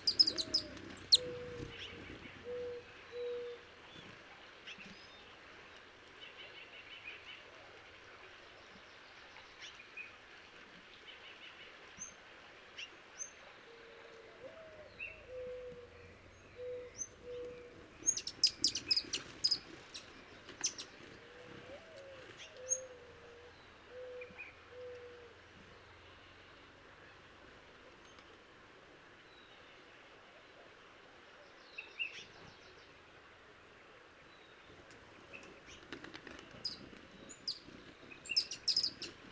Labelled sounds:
Blue-throated Mountaingem (Lampornis clemenciae)